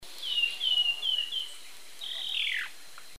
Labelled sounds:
Recurve-billed Bushbird (Clytoctantes alixii)
- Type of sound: song
- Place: Agua de la Virgen, Ocaña, Dpto Norte de Santander, Colombia
- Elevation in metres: 1650
- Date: 2005-07-30